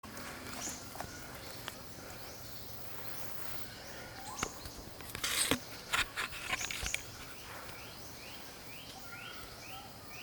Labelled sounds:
Pygmy Flowerpecker (Dicaeum pygmaeum)
- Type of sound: flight call
- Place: Puerto Galera, Oriental Mindoro, MIMAROPA, Philippines
- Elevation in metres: 340
- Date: 2016-10-10 08:00